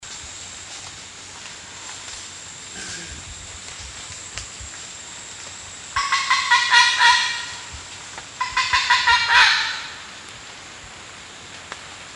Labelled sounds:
Red-throated Caracara (Ibycter americanus)
- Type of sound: call
- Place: Orellana: 'Maxus' road km 37 (27 km SSE Pompeya), Ecuador
- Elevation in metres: 250
- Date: 1994-07-15 9:30